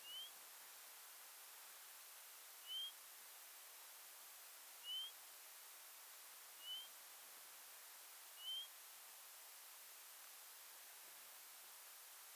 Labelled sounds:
Bar-tailed Lark (Ammomanes cinctura)
- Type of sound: call